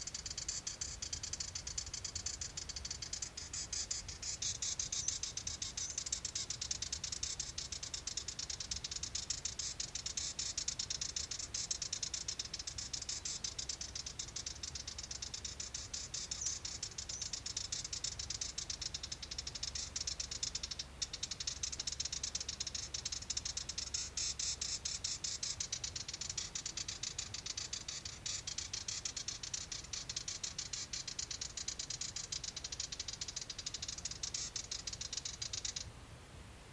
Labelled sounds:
Sardinian Warbler (Curruca melanocephala)
- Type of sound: alarm call